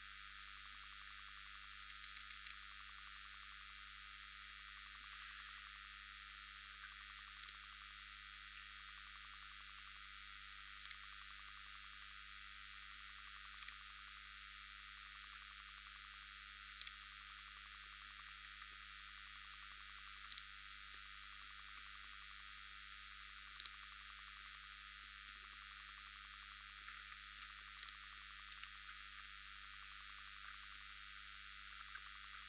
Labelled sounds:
Dodecanese Bright Bush-cricket (Poecilimon deplanatus)
- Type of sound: calling song